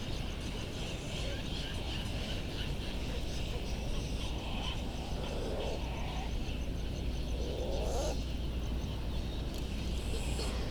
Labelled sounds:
Bonin Petrel (Pterodroma hypoleuca)